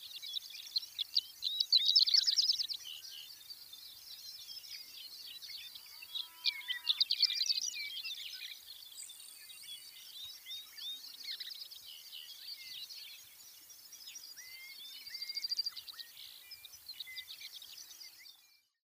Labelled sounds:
Horned Lark (Eremophila alpestris)